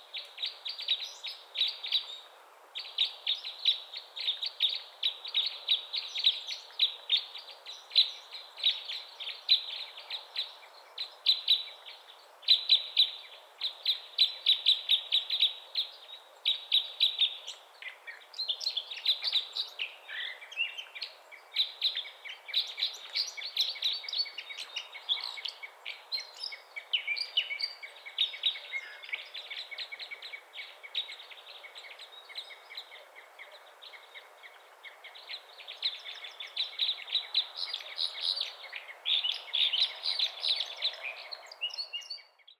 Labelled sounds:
Red Crossbill (Loxia curvirostra)